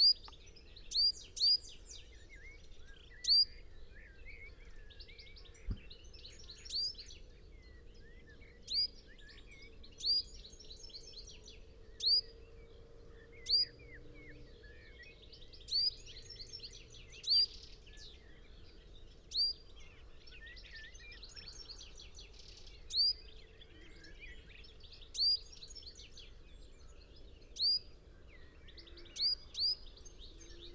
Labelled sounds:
Coal Tit (Periparus ater)
- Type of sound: call